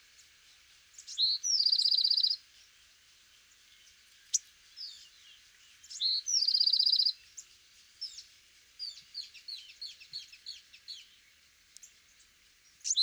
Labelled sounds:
Bewick's Wren (Thryomanes bewickii)
- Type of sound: song